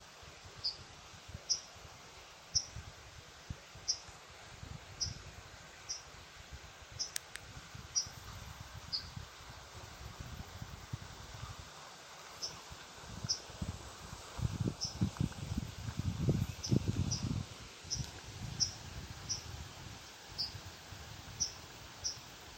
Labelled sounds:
Yellowhammer (Emberiza citrinella)
- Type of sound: alarm call
- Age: adult
- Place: Östanå färjeläge, Österåker Municipality, Stockholms län, Sweden
- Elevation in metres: 0
- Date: 2023-07-11 10:30